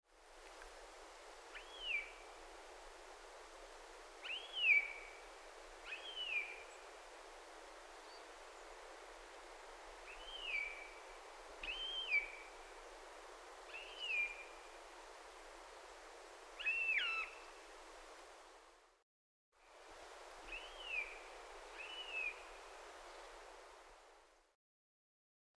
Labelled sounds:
Eurasian Jay (Garrulus glandarius)
- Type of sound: call
- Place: Gmina Lipowiec Kościelny, mławski, mazowieckie, Poland
- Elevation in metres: 170
- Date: 2017-02-24 10:00